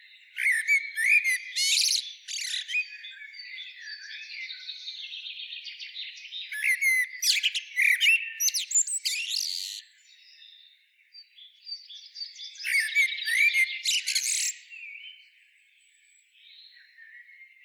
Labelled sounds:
Common Blackbird (Turdus merula)
- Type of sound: song